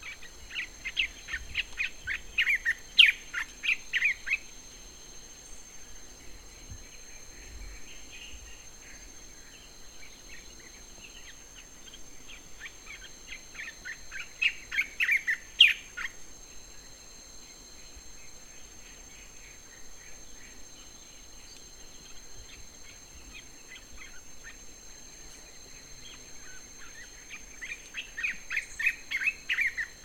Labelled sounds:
Yellow-whiskered Greenbul (Eurillas latirostris)
- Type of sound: song